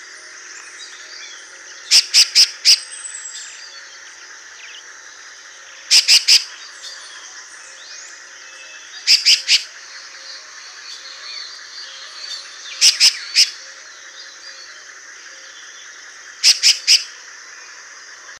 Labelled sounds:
Pale-breasted Thrush (Turdus leucomelas)
- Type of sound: call